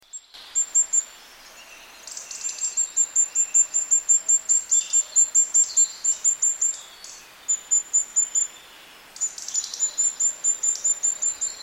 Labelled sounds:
Common Firecrest (Regulus ignicapilla)
- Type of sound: call
- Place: Sisalde, Ames, A Coruña, Galicia, Spain
- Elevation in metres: 30
- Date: 2021-02-16 12:30